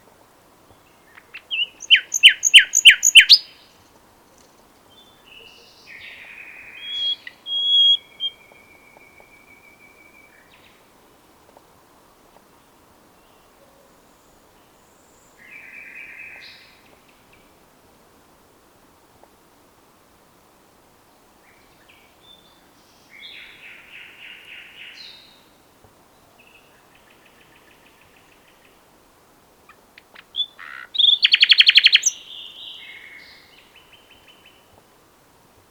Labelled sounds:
Common Nightingale (Luscinia megarhynchos)
- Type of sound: song